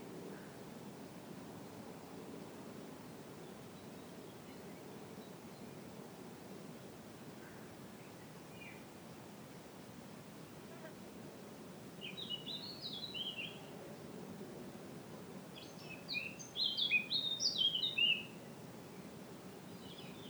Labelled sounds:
Eurasian Blackcap (Sylvia atricapilla)